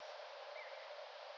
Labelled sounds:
Little Bittern (Ixobrychus minutus)
- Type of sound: nocturnal flight call
- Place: Avignon, Vaucluse, Provence-Alpes-Côte d'Azur, France
- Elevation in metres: 20
- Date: 2020-04-17 23:55